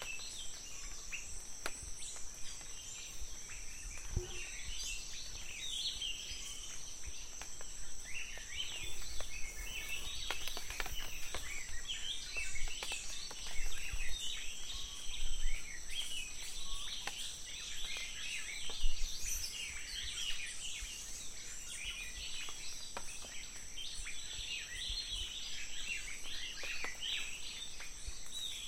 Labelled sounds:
Swainson's Thrush (Catharus ustulatus)